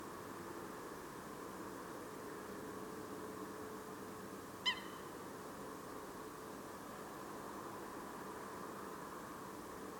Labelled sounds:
Eurasian Coot (Fulica atra)
- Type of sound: flight call, nocturnal flight call
- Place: Chesterton, Cambridge, United Kingdom
- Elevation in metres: 10
- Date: 2020-04-20 22:59